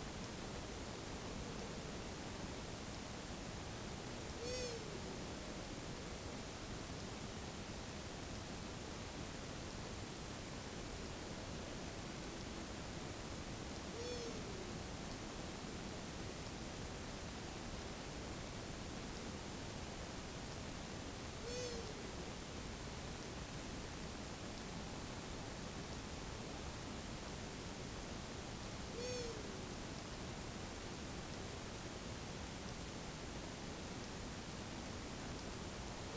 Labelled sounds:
Long-eared Owl (Asio otus)
- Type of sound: song